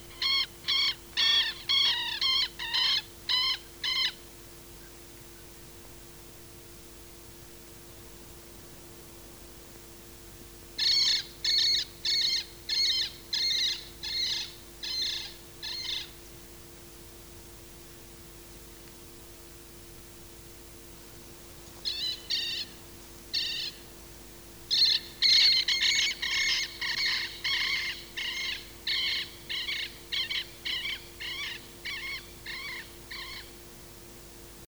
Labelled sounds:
Southern Lapwing (Vanellus chilensis)
- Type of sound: flight call